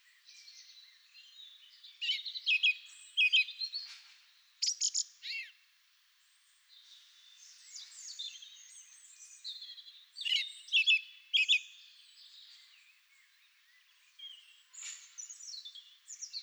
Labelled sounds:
Song Thrush (Turdus philomelos)
- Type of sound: dawn song